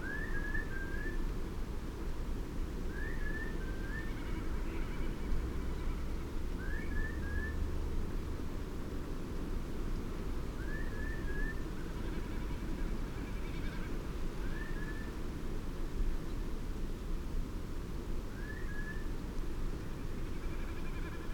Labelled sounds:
Common Snipe (Gallinago gallinago)
- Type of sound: song